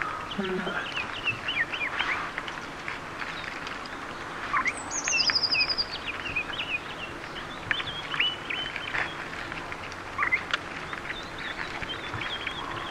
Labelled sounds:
Pine Grosbeak (Pinicola enucleator)